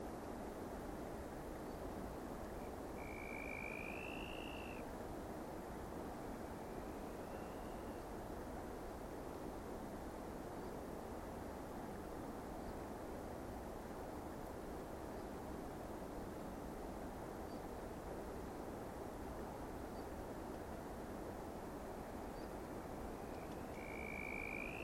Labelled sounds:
Stripe-headed Antpitta (Grallaria andicolus)
- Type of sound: song
- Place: Chinancocha, Llanganuco sector, P. N. Huascaran, Ancash, Peru
- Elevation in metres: 3850
- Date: 2012-06-30 8:03
- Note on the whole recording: Natural song. Distance to mic. 15m. Two others countersinging in background